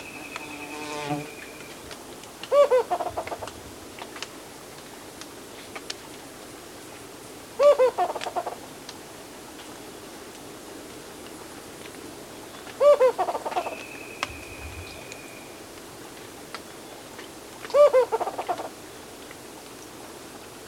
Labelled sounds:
Jocotoco Antpitta (Grallaria ridgelyi)